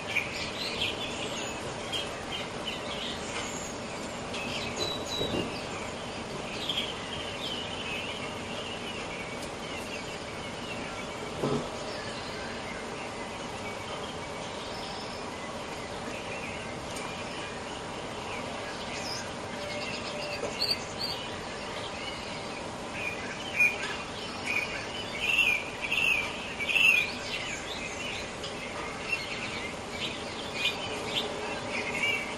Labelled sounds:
Song Thrush (Turdus philomelos)
- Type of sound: song